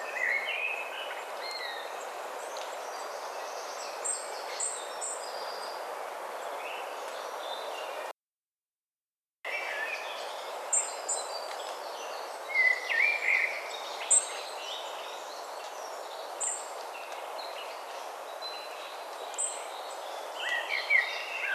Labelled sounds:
Eurasian Treecreeper (Certhia familiaris)
- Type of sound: call, ?
- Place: Siebentischwald, Augsburg, Bavarian Swabia, Bavaria, Germany
- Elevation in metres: 500
- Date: 2014-07-11 07:30